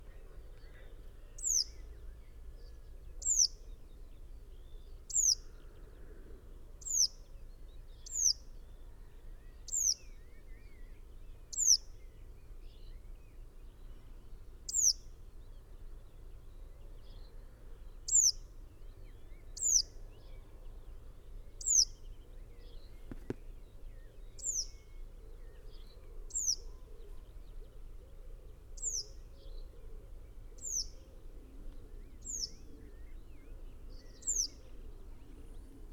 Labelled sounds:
Western Yellow Wagtail (Motacilla flava)
- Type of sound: call
- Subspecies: flavissima
- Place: Ryedale District, (near Helperthorpe), North Yorkshire, England, United Kingdom
- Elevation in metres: 80
- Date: 2019-05-10 07:00